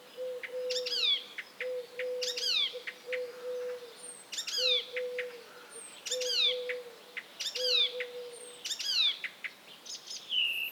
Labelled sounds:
Icterine Warbler (Hippolais icterina)
- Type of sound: song